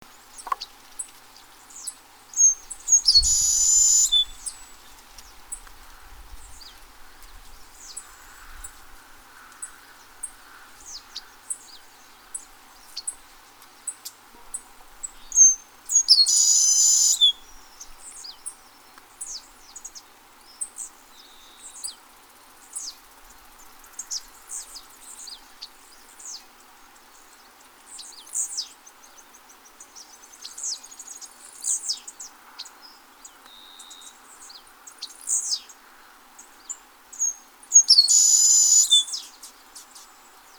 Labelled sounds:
White-browed Blackbird (Leistes superciliaris)
- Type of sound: song
- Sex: male
- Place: Montanha, Espírito Santo, Brazil
- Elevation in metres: 190
- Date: 2018-03-02 09:30
- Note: FCF2432 - Fonoteca Casa da Floresta